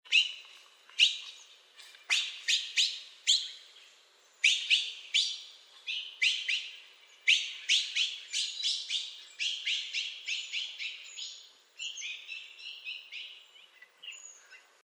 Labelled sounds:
Mexican Jay (Aphelocoma wollweberi)
- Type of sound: call
- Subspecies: wollweberi
- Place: Mesa de Arturo area, above Urique, Chihuahua, Mexico
- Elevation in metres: 1900
- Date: 2013-08-12 11:10